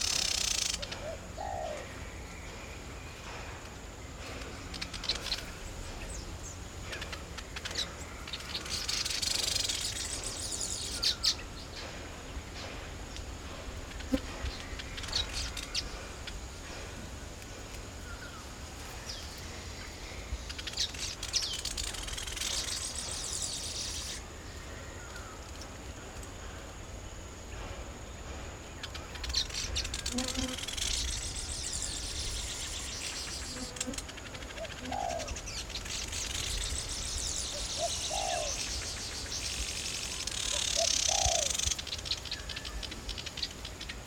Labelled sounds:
Golden-backed Weaver (Ploceus jacksoni)
- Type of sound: call
- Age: adult
- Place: Kranji Marshes, Singapore
- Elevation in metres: 10
- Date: 2023-03-19 09:35